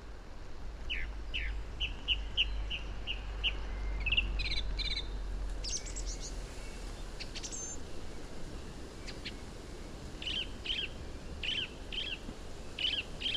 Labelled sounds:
Song Thrush (Turdus philomelos)
- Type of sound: song